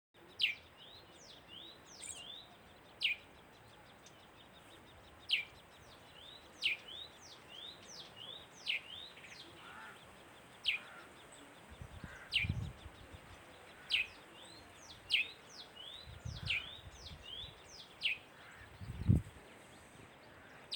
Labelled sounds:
Northern Grey-headed Sparrow (Passer griseus)
- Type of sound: call
- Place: Osoit, oloitoktok, Kenya
- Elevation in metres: 1400
- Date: 2020-02-03